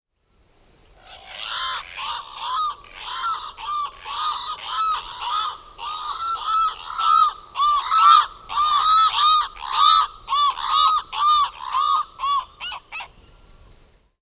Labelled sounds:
Channel-billed Cuckoo (Scythrops novaehollandiae)
- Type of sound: song
- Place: Karumba, Carpentaria Shire, Queensland, Australia
- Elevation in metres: 0
- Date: 2022-02-03 07:00